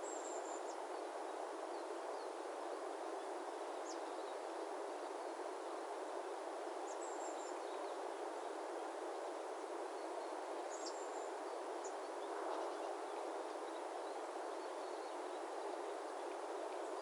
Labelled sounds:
Long-tailed Tit (Aegithalos caudatus)